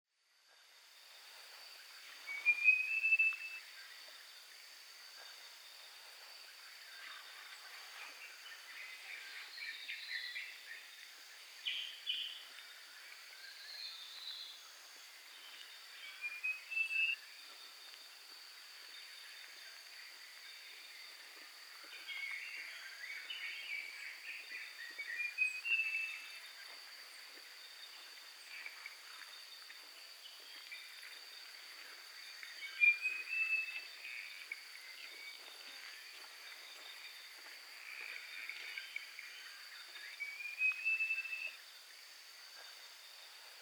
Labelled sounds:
Scaly-breasted Illadopsis (Illadopsis albipectus)
- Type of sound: song
- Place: The Neck, Bwindi NP, Kinkiizi, Kanungu, Western Region, Uganda
- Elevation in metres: 1500
- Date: 2015-02-28 15:20